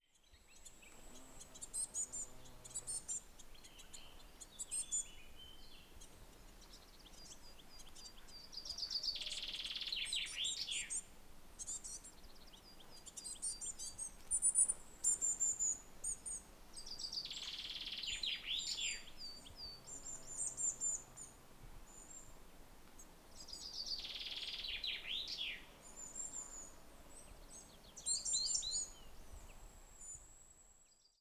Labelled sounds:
Coal Tit (Periparus ater)
- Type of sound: call, flight call
- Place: Comarca Vaqueira (near La Corcolina), Asturias, Principado de Asturias, Spain
- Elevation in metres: 850
- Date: 2023-06-01 7:31